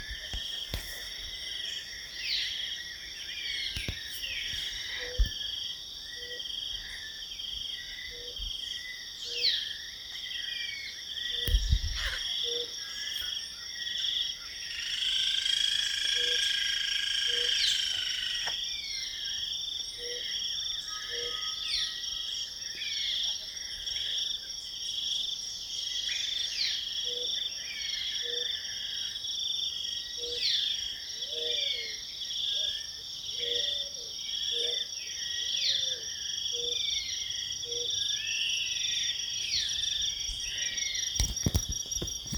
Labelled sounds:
Maranon Spinetail (Synallaxis maranonica)
- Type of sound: song
- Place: Trail west of road next to Pucapamba Military camp, Provincia de Zamora Chinchipe, Ecuador
- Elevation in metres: 1200
- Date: 2021-01-10 08:00